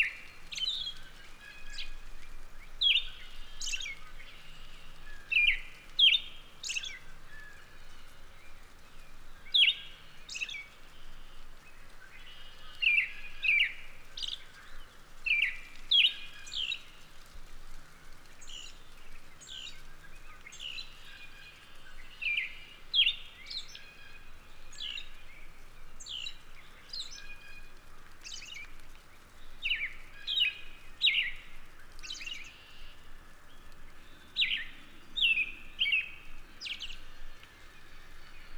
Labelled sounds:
American Robin (Turdus migratorius)
- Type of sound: song